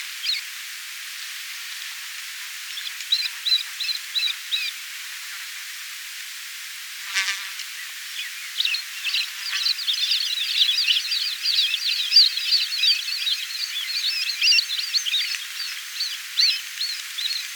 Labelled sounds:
Biscutate Swift (Streptoprocne biscutata)
- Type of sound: call, flock
- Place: Lençóis, Bahia, Brazil
- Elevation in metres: 600
- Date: 2004-09-20 00:00